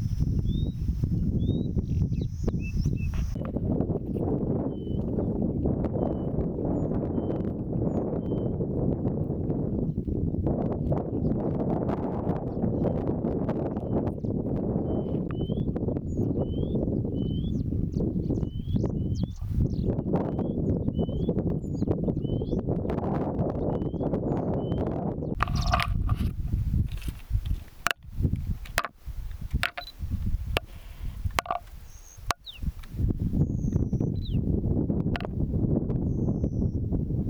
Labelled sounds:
Sabota Lark (Calendulauda sabota)
- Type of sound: call